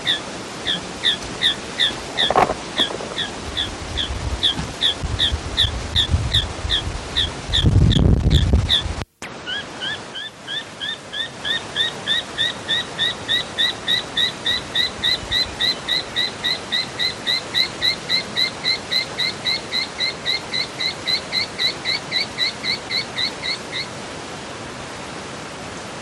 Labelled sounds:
Ancash Tapaculo (Scytalopus affinis)
- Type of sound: song